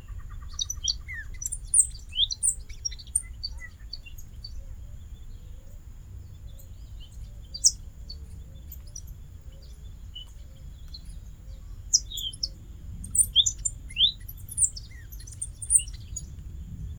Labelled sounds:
White-vented Euphonia (Euphonia minuta)
- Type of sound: song